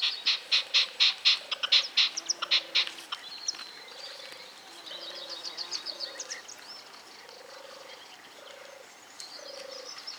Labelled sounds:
Red-legged Partridge (Alectoris rufa)
- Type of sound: song